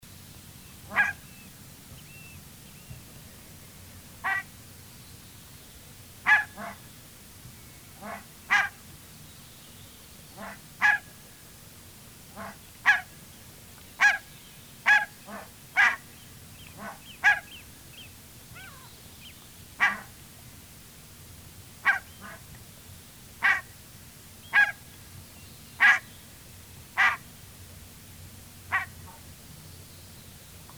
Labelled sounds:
Barnacle Goose (Branta leucopsis)
- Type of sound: call
- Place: Brännö, Sweden
- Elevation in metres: 0
- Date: 2016-06-05 04:43
- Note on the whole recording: Single adult on the water, apparently warning its mate around the corner